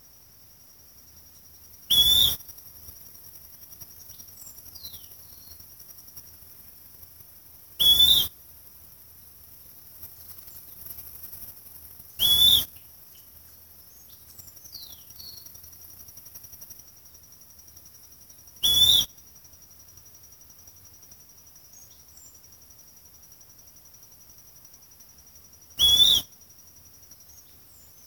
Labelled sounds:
Western Wood Pewee (Contopus sordidulus)
- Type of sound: call
- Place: Finca la Estrella, Vda Valle Umbría, Andes, Antioquia, Colombia
- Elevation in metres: 1700
- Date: 2018-09-14 15:30
- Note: Perchada en cafetal, en árbol de aguacate (Persea americana). Registro de las vocalizaciones fue realizada de forma incidental